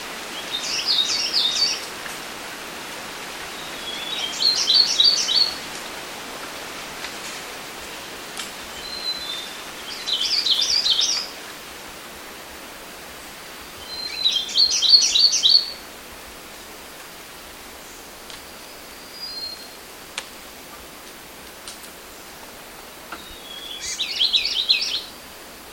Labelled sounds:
Lompobattang Leaf Warbler (Phylloscopus sarasinorum)
- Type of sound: song
- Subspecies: nesophilus
- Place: Lore Lindu National Park, Sulawesi, Indonesia
- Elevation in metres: 1900
- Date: 2013-09-28 09:00